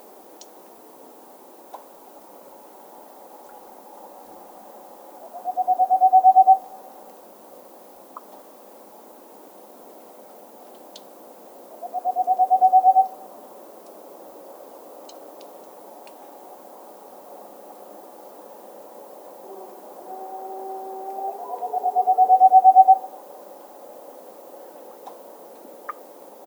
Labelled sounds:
Boreal Owl (Aegolius funereus)
- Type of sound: song